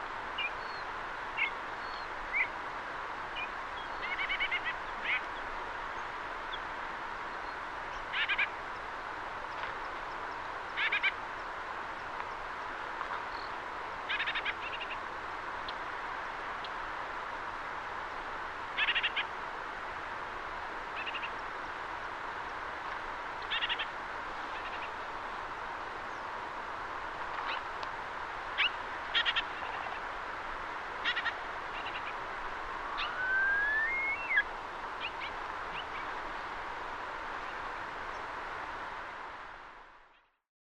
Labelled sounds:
Himalayan Snowcock (Tetraogallus himalayensis)
- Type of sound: call
- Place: Issyk Kul, Kyrgyzstan
- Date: 2023-05-21 08:00